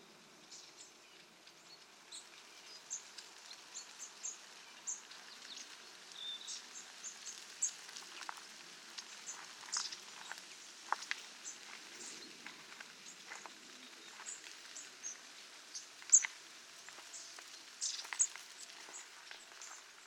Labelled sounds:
Long-tailed Tit (Aegithalos caudatus)
- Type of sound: call